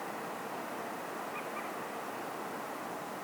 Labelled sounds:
Common Moorhen (Gallinula chloropus)
- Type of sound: call, flight call, nocturnal flight call
- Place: Montpellier, Hérault, Occitanie, France
- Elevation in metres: 30
- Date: 2020-04-07 23:42